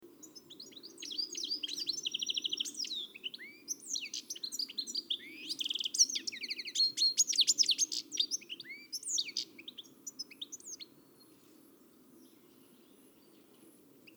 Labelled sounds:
European Goldfinch (Carduelis carduelis)
- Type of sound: song
- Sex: male
- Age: adult
- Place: Stange, Innlandet, Norway
- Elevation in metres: 150
- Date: 2021-03-08 12:09